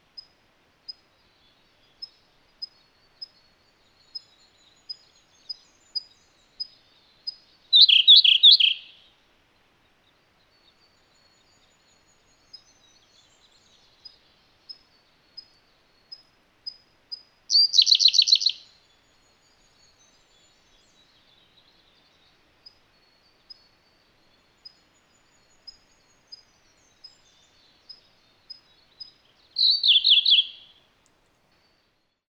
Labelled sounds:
Siberian Blue Robin (Larvivora cyane)
- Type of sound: song